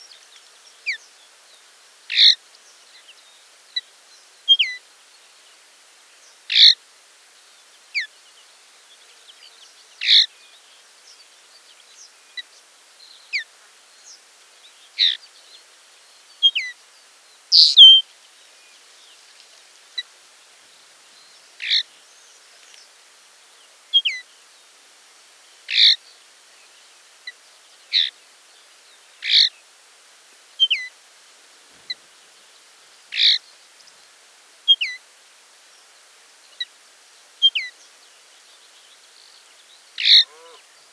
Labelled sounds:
Common Linnet (Linaria cannabina)
- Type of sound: call
- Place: Ostvorpommern (near Neuenkirchen), Mecklenburg-Vorpommern, Germany
- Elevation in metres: 0
- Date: 2021-06-19 20:25